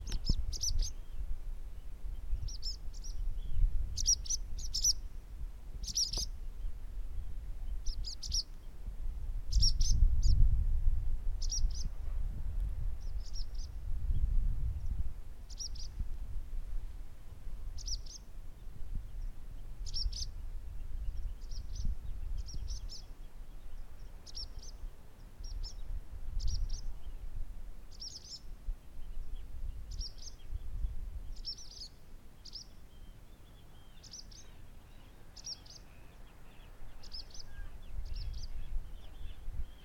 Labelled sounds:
Barn Swallow (Hirundo rustica)
- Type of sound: alarm call
- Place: Rùm, Highland Council, Scotland, United Kingdom
- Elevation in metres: 10
- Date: 2021-07-09 07:55